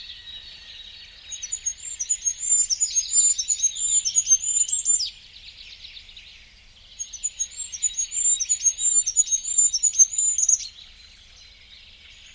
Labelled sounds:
Goldcrest (Regulus regulus)
- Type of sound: song
- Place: Väsby hage, Ekerö, Stockholms län, Sweden
- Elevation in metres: 10
- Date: 2016-05-07 00:00